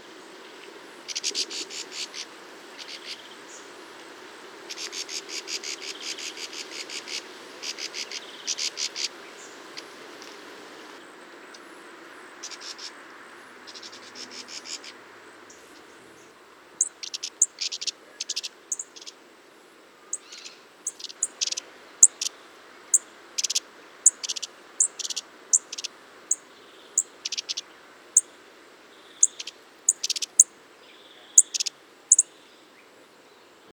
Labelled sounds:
Tasmanian Scrubwren (Sericornis humilis)